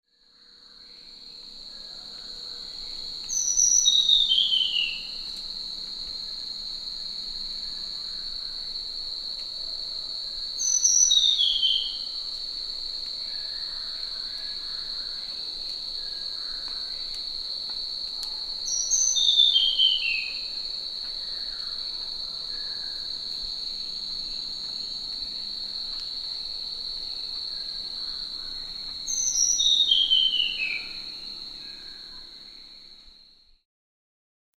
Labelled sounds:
Hainan Blue Flycatcher (Cyornis hainanus)
- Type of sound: song
- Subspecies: hainanus
- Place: Ba Be, Vietnam
- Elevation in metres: 150